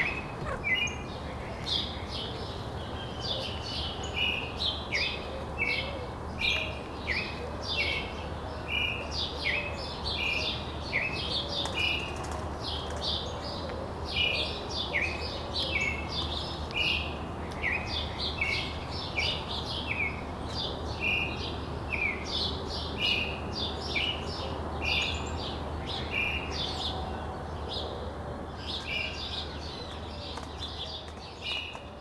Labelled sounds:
Creamy-bellied Thrush (Turdus amaurochalinus)
- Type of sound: song